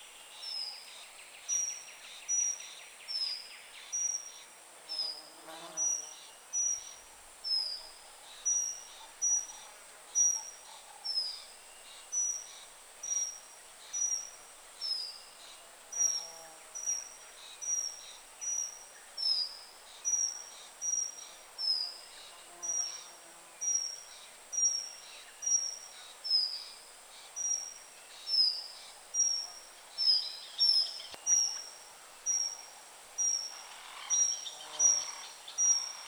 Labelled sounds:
Arnot's Chat (Myrmecocichla arnotti)